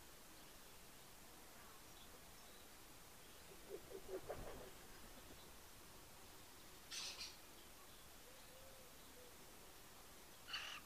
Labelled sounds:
Lesser Kestrel (Falco naumanni)